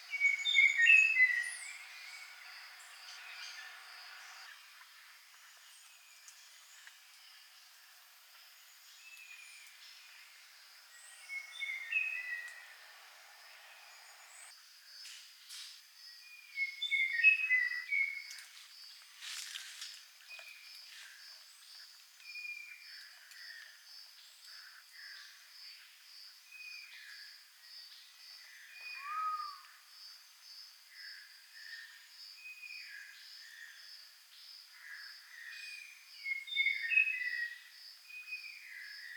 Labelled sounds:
Red-crowned Ant Tanager (Habia rubica)
- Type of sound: song